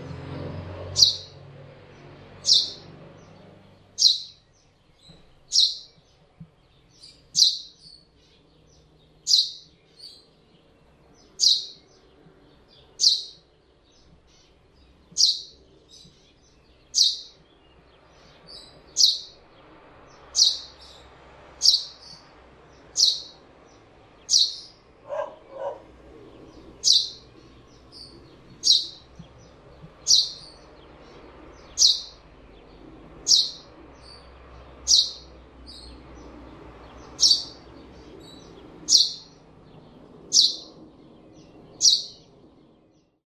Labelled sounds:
Eurasian Tree Sparrow (Passer montanus)
- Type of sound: call